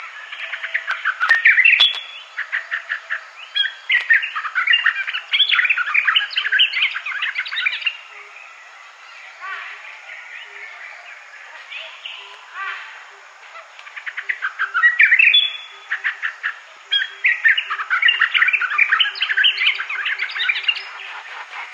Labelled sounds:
Little Greenbul (Eurillas virens)
- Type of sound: song
- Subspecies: virens
- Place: Mabira Forest Visitor's Centre, Uganda
- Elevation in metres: 1200
- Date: 2012-08-14 10:30